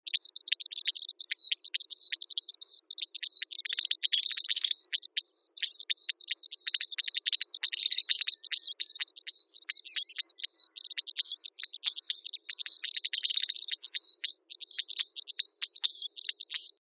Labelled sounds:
Three-banded Plover (Charadrius tricollaris)
- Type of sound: song
- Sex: female, male
- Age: adult
- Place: City of Johannesburg Metropolitan Municipality (near Northern Farm), City of Johannesburg Metropolitan Municipality, Gauteng, South Africa
- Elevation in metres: 1300
- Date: 2020-07-15 06:30